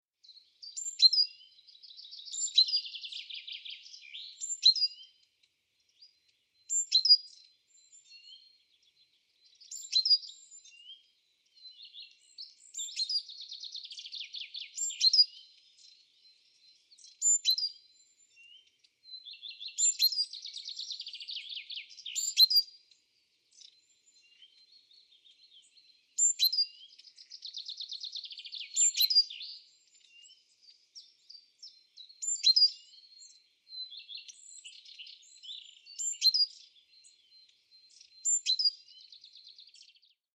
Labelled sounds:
Great Tit (Parus major)
- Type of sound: song
- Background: Vink)
- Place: Groot Schietveld, Brecht, Antwerpen, Belgium
- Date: 2007-06-02 11:05